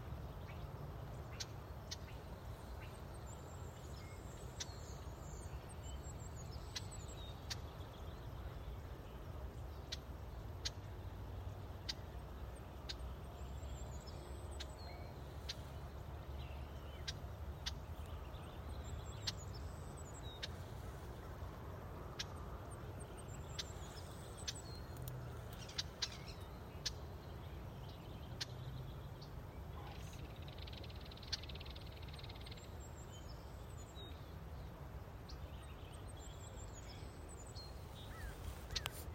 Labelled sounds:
Marsh Wren (Cistothorus palustris)
- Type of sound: call